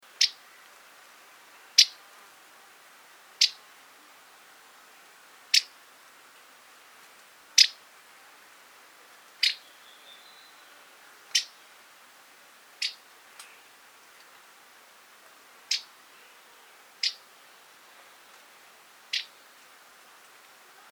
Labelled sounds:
Grey-and-gold Warbler (Myiothlypis fraseri)
- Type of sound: call
- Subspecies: fraseri
- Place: Jorupe NR, Loja, Ecuador
- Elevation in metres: 650
- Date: 2018-03-26